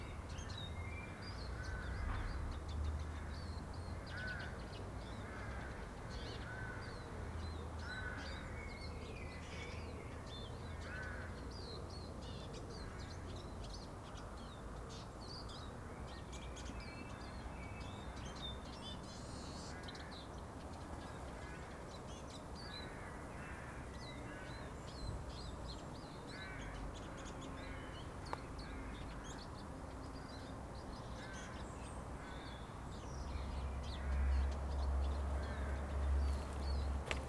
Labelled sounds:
Eurasian Siskin (Spinus spinus)
- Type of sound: call, flight call, song, subsong
- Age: adult
- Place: Arrondissement de Brest (near Landerneau), Finistère, Bretagne, France
- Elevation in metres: 60
- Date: 2024-03-10 14:35